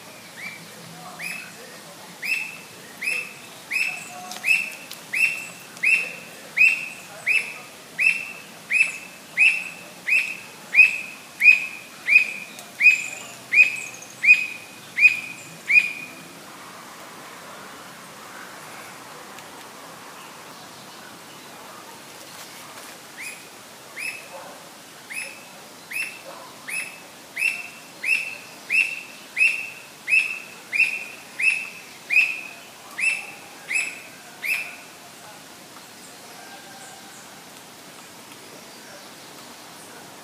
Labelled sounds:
Squirrel Cuckoo (Piaya cayana)
- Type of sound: song
- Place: Belo Horizonte, Minas Gerais, Brazil
- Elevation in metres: 1000
- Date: 2015-09-11 09:53